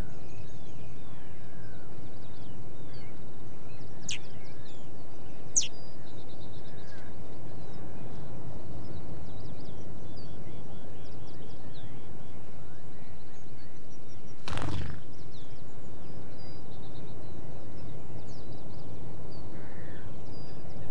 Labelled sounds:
Common Reed Bunting (Emberiza schoeniclus)